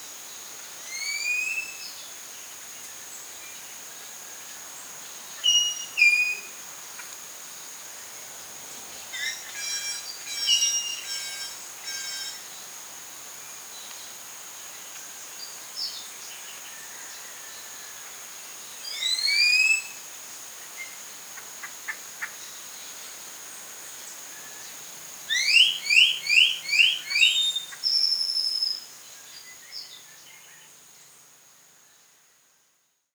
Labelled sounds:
Great-tailed Grackle (Quiscalus mexicanus)
- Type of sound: song